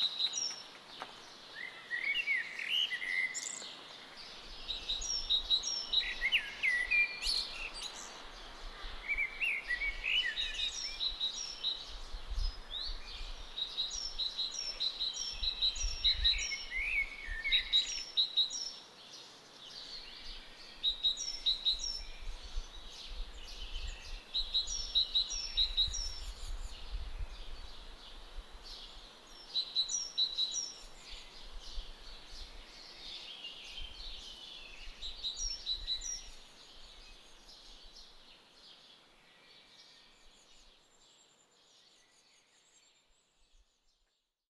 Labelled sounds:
Common Blackbird (Turdus merula)
- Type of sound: song